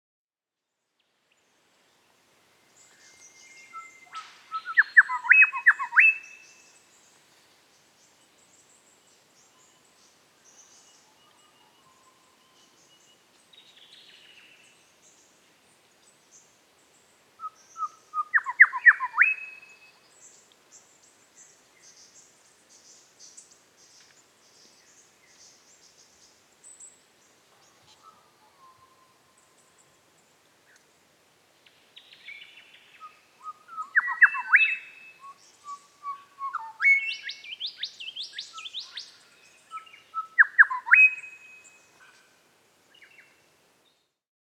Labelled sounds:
Grey Shrikethrush (Colluricincla harmonica)
- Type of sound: song
- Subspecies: harmonica
- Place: Mummel Gulf National Park, New South Wales, Australia
- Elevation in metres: 1200
- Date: 2019-07-26 08:30